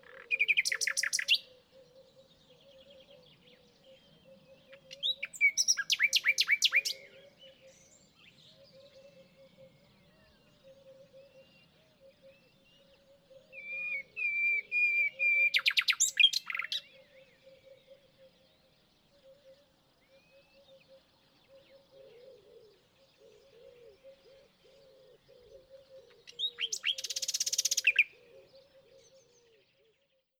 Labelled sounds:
Common Nightingale (Luscinia megarhynchos)
- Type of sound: song